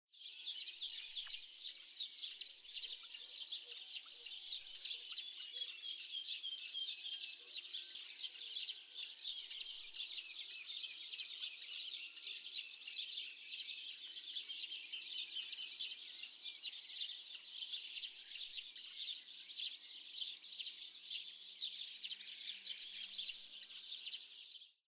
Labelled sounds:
Eurasian Blue Tit (Cyanistes caeruleus)
- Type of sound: call
- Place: Arcos, Estremoz, Évora, Portugal
- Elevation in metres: 420
- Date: 2018-05-05 06:00